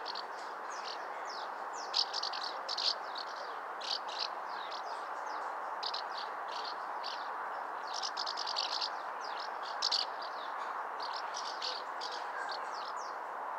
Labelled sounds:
Common House Martin (Delichon urbicum)
- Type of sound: flight call